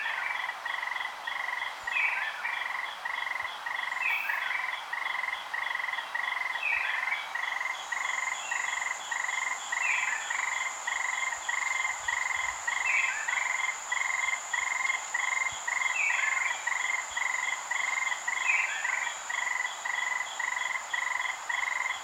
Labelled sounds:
Tatama Tapaculo (Scytalopus alvarezlopezi)
- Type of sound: song